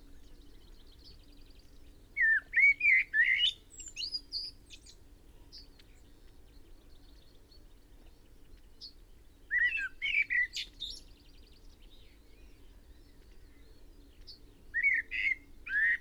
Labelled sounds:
Common Blackbird (Turdus merula)
- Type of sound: song